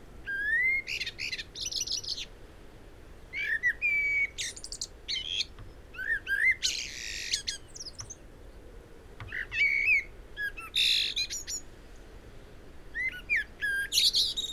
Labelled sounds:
Common Blackbird (Turdus merula)
- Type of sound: song